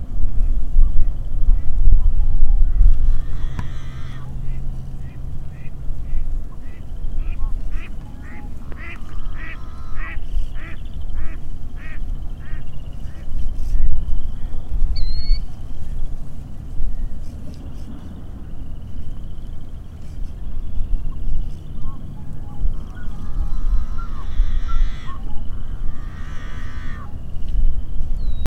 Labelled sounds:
Yellow-headed Blackbird (Xanthocephalus xanthocephalus)
- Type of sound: song